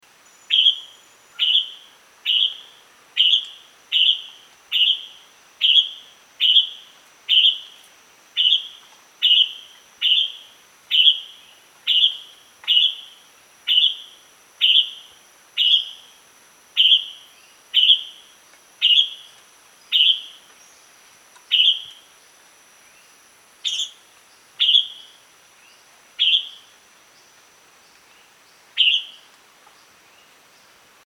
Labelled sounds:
White-breasted Wood Wren (Henicorhina leucosticta)
- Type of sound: call
- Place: Pipeline Road, Soberania NP, Panama
- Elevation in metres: 50
- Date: 2016-12-22